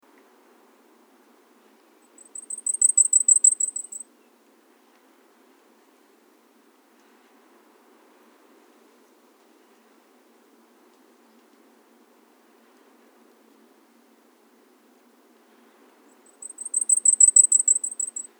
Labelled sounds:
Blackpoll Warbler (Setophaga striata)
- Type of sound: song
- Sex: male
- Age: adult
- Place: Cannon Mountain, Grafton Co., New Hampshire, United States
- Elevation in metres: 1200
- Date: 2019-06-24 09:30